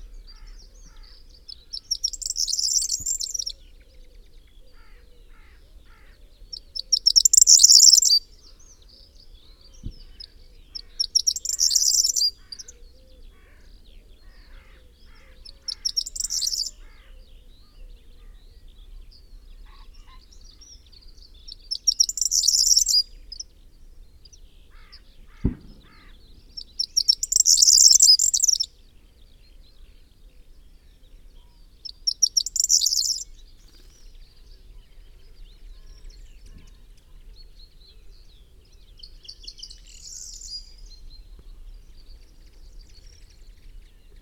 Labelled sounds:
Corn Bunting (Emberiza calandra)
- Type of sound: song